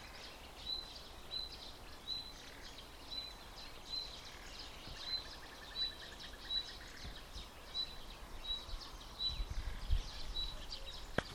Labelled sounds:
Common Nightingale (Luscinia megarhynchos)